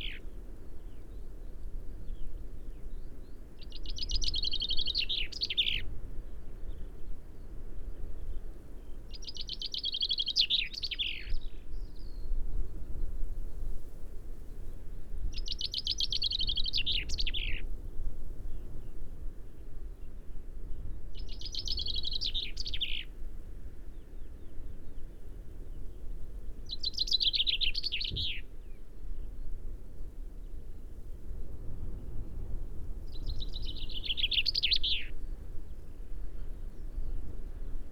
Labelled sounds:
Common Chaffinch (Fringilla coelebs)
- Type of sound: song